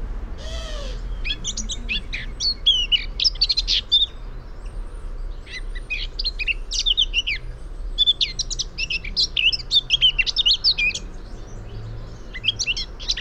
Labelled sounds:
Eurasian Blackcap (Sylvia atricapilla)
- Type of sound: song